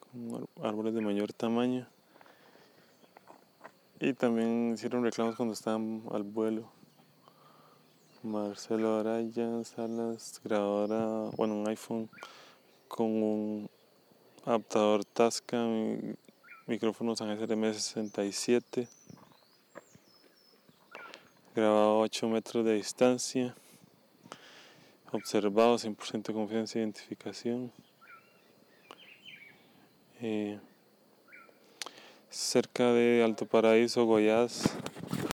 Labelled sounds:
Sayaca Tanager (Thraupis sayaca)
- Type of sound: call